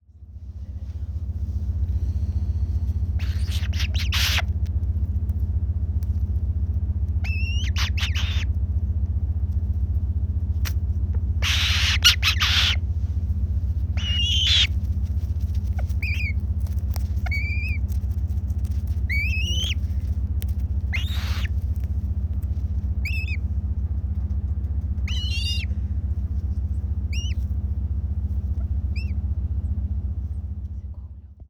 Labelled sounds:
Magellanic Diving Petrel (Pelecanoides magellani)
- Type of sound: alarm call, call
- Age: adult
- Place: Magallanes and Chilean Antarctica, Chile
- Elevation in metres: 0
- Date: 2024-03-16 07:30
- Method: in the hand
- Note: Individual that landed on the ship pre sunrise and would vocaliza quite constantly